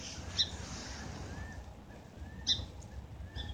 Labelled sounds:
Song Sparrow (Melospiza melodia)
- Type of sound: call
- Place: Blythe, Riverside County, California, United States
- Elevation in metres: 90
- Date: 2020-03-31 08:30